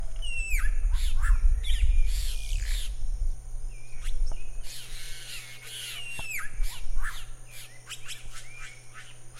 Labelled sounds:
Red-rumped Cacique (Cacicus haemorrhous)
- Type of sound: call, song
- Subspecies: affinis
- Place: REBIO União, Rio das Ostras, Brazil
- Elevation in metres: 40
- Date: 2016-09-24 15:30